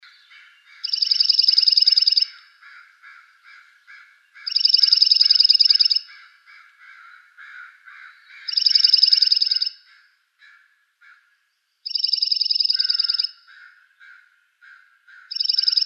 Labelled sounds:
Dark-eyed Junco (Junco hyemalis)
- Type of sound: song
- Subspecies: montanus
- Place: Purden Lake Provincial Park, British Columbia, Canada
- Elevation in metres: 800
- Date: 2014-06-26 04:35
- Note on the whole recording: singing from a rock on the ground; montanus; interval shortened at 0:32 by about five seconds; Individual No 1 recorded at this location